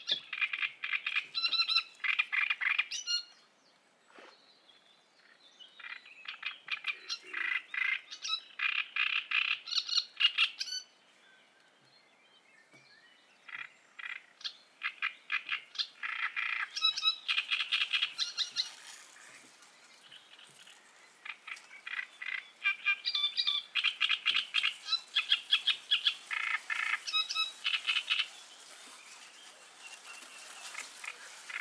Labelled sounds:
Great Reed Warbler (Acrocephalus arundinaceus)
- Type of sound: song